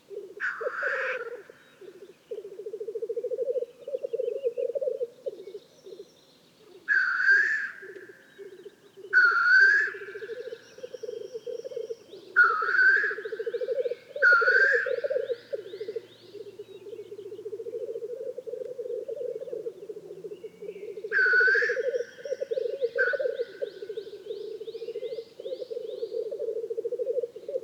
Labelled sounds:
Black Grouse (Lyrurus tetrix)
- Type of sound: display